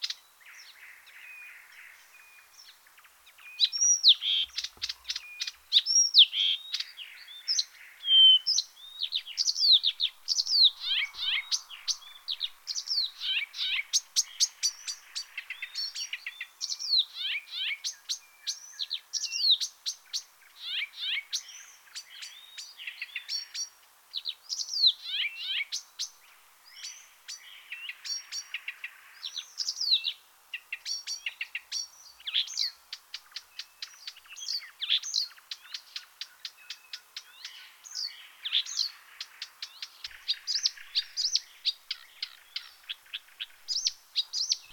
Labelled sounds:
Blyth's Reed Warbler (Acrocephalus dumetorum)